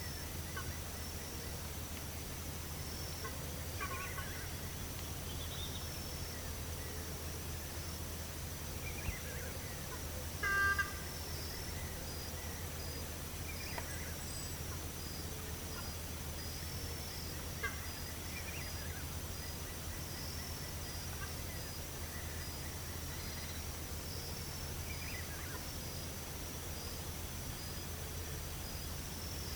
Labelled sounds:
Sharp-tailed Ibis (Cercibis oxycerca)
- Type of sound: Call?